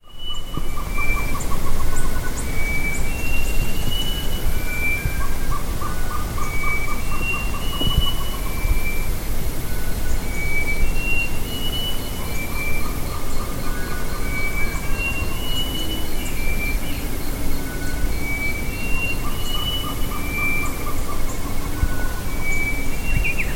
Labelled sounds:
Chestnut-breasted Wren (Cyphorhinus thoracicus)
- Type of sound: song
- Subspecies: dichrous
- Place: Unknown road, Santa Rosa de Cabal, Risaralda, Colombia
- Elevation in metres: 2100
- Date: 2018-09-06 11:00